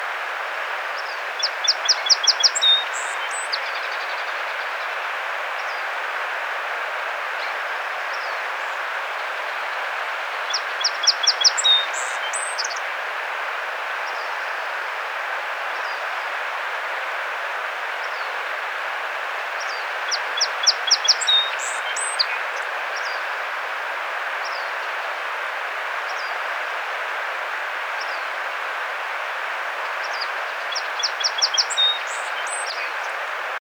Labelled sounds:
Song Sparrow (Melospiza melodia)
- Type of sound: song
- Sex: male
- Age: adult
- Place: Foresthill, Placer County, California, United States
- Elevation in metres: 220
- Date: 2022-04-06 09:30
- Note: Singing from near the river's edge. Low pass filter (400Hz) applied